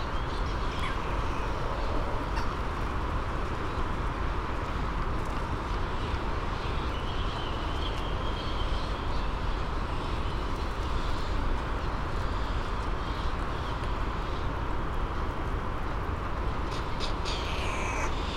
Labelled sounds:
Bonin Petrel (Pterodroma hypoleuca)